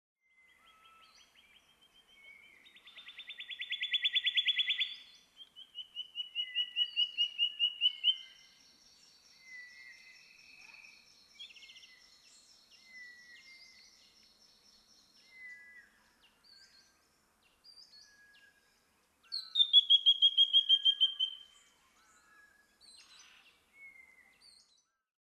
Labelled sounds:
White-throated Treecreeper (Cormobates leucophaea)
- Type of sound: song
- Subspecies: leucophaea
- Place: Goldie, Macedon Ranges Shire, Victoria, Australia
- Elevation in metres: 550
- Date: 2020-09-10 07:45
- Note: Three song types in this cut, at least wo birds present